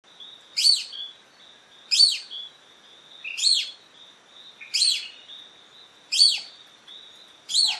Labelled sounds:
Social Flycatcher (Myiozetetes similis)
- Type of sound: song
- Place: RPPN Estação Veracel, Porto Seguro, Bahia, Brazil
- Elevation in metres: 90
- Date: 2017-07-24 16:17